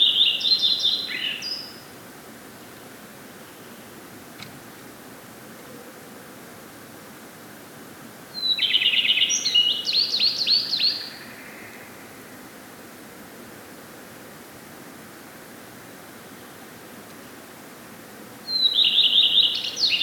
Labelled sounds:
Common Redstart (Phoenicurus phoenicurus)
- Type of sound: song